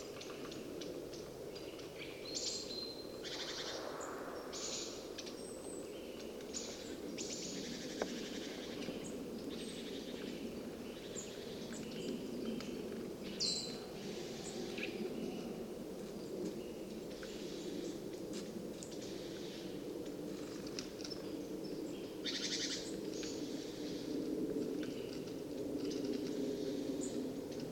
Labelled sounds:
Long-tailed Tit (Aegithalos caudatus)